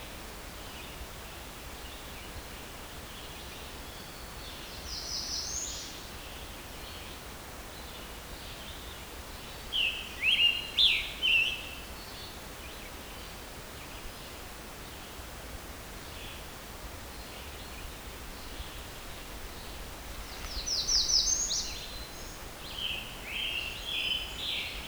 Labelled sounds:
American Redstart (Setophaga ruticilla)
- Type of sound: song
- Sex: male
- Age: adult
- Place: Lac Rognon, Amherst, Les Laurentides, Quebec, Canada
- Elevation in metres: 300
- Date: 2023-11-05 07:10
- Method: in the hand
- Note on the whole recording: Habitat favorable à la nidification, milieu ouvert entouré d'une forêt mixe près d'un Lac